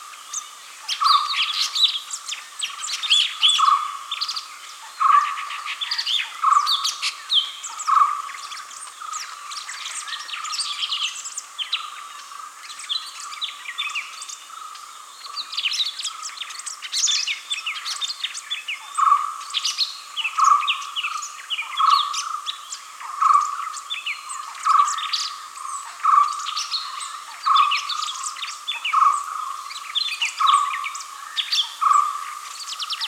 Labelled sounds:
Golden-fronted Leafbird (Chloropsis aurifrons)
- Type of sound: birds present